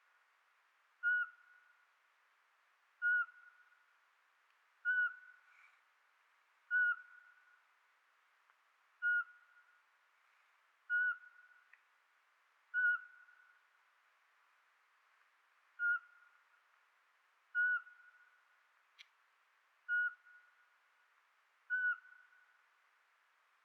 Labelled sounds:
Eurasian Pygmy Owl (Glaucidium passerinum)
- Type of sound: song